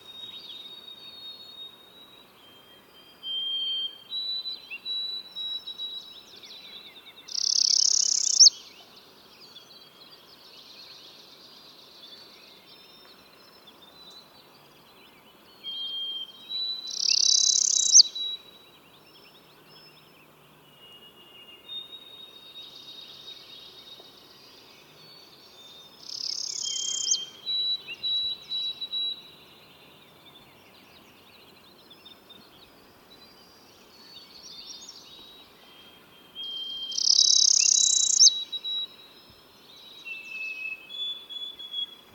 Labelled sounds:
Northern Parula (Setophaga americana)
- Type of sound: song